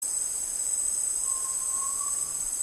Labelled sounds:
Choco Tinamou (Crypturellus kerriae)
- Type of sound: song
- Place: Bahia Solano to El Valle Road, Bahia Solano, Choco, Colombia
- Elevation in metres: 70
- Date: 2014-01-27 14:00